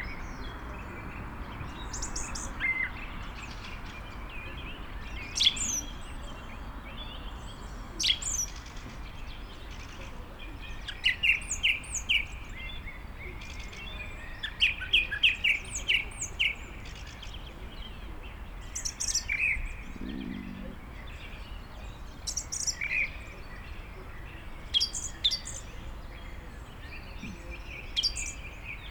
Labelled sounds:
Song Thrush (Turdus philomelos)
- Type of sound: song